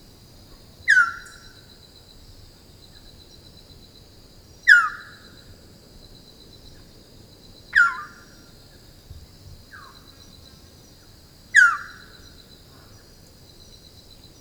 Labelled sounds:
Little Friarbird (Philemon citreogularis)
- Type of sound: call